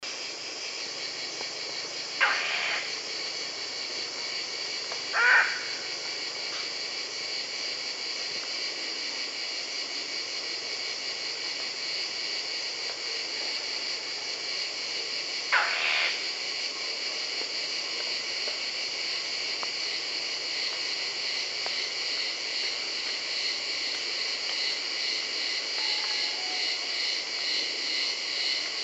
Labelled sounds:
Purple-winged Roller (Coracias temminckii)
- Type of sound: call
- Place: Tambun, West Dumoga, North Sulawesi, Indonesia
- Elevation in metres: 160
- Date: 2014-08-20 08:11